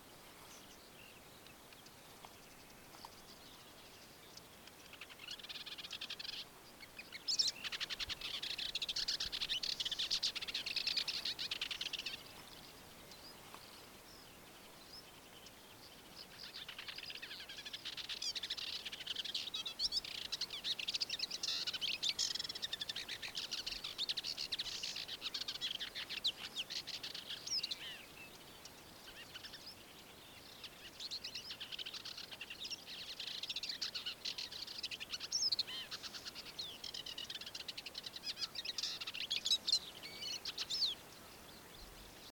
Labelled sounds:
Sykes's Warbler (Iduna rama)
- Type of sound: song